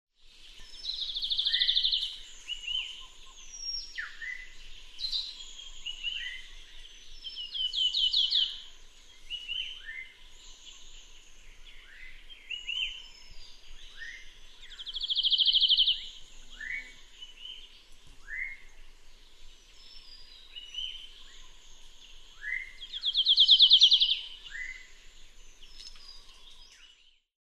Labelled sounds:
Rand's Warbler (Randia pseudozosterops)
- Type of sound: song
- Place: Ranomafana National Park, Fianarantsoa, Madagascar
- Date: 2012-10-20 09:00